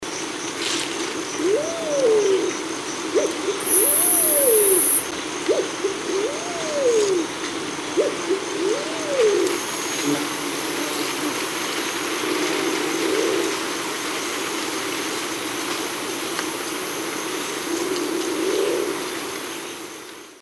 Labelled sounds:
Pale-vented Pigeon (Patagioenas cayennensis)
- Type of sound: song
- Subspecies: sylvestris
- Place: Itanhaém, SP. Rio Preto, Brazil
- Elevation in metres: 20
- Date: 2001-10-16 14:15
- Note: Grassland beside river with scattered trees